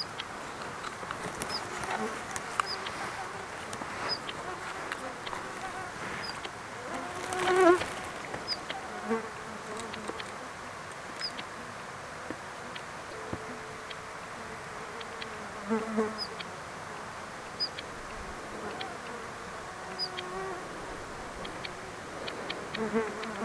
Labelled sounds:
Bluethroat (Luscinia svecica)
- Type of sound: alarm call